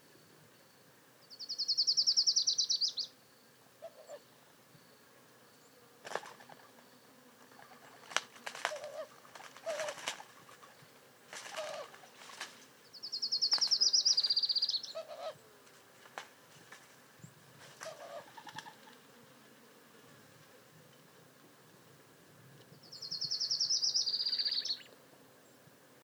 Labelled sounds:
White-winged Dove (Zenaida asiatica)